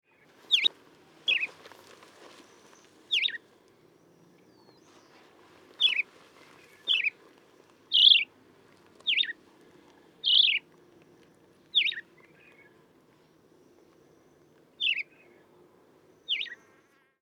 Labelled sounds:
Desert Lark (Ammomanes deserti)
- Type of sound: call
- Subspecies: iranica
- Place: Geno protekted area, Iran
- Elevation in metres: 950
- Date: 2017-04-09 09:15